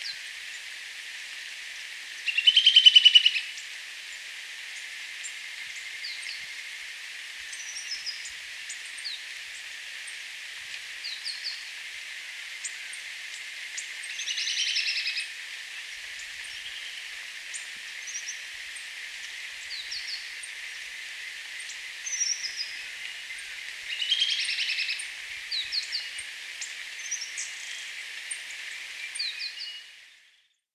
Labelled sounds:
Tschudi's Woodcreeper (Xiphorhynchus chunchotambo)
- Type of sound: song